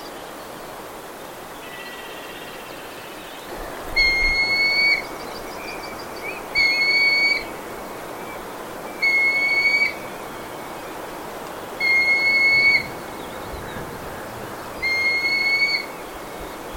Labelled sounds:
Chinese Monal (Lophophorus lhuysii)
- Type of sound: song
- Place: Balang Shan Pass, Sichuan, China
- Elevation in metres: 4500
- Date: 2015-06-06 08:00